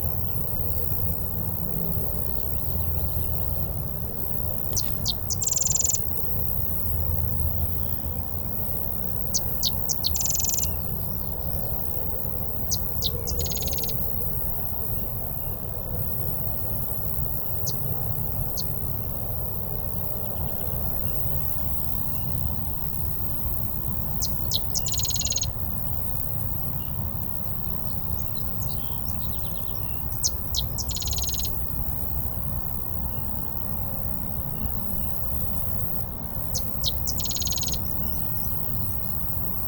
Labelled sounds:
Sedge Wren (Cistothorus stellaris)
- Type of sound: song